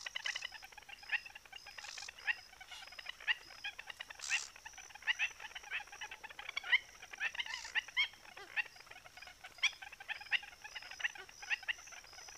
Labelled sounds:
Black-winged Stilt (Himantopus himantopus)